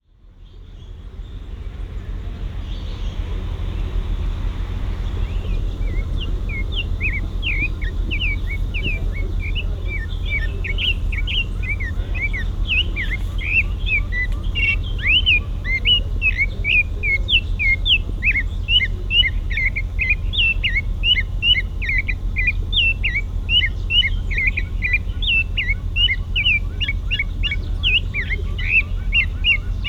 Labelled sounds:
African Thrush (Turdus pelios)
- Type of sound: song
- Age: adult
- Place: University Campus, Maiduguri, Borno, Nigeria
- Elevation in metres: 320
- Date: 2022-04-20 10:30